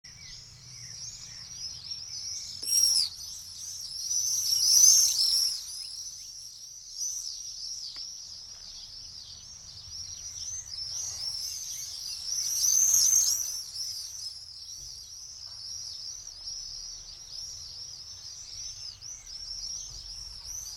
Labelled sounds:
Common Swift (Apus apus)
- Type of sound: flight call
- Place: castaño del robledo, huelva, andalucía, Spain
- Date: 2017-05-07
- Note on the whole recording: Grabado en un pequeño pueblo de la sierra entre bosques. En las zonas bajas de Andalucía el vencejo pálido, Apus Pallidus, es la especie más usual aunque se encuentran ambas, pero las colonias de los pueblos de esta serranía son de vencejo común principalmente